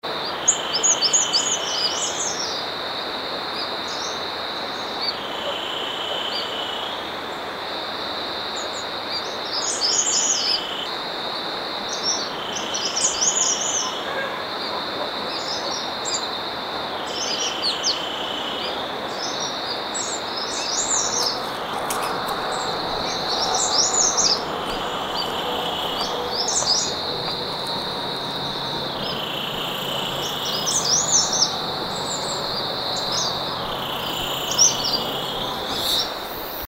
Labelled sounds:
Grey-hooded Warbler (Phylloscopus xanthoschistos)
- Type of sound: song
- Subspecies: jerdoni
- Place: Tashigang, Trashigang, Bhutan
- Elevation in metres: 800
- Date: 2012-11-19 14:30